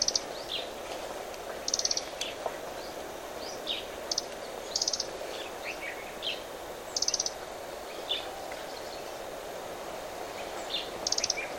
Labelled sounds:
Red-breasted Flycatcher (Ficedula parva)
- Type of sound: call